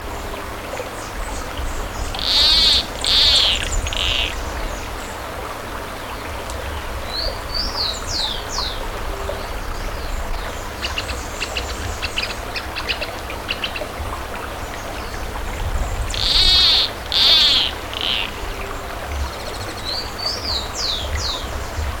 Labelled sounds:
White-tipped Plantcutter (Phytotoma rutila)
- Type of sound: call
- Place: Tambo, near Comarapa, Santa Cruz, Bolivia
- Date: 2003-02-20 14:16
- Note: Perch height 6 m. Distance to mike: 15 m. two calls. Habitat: Dry forest. Ref: BOL01A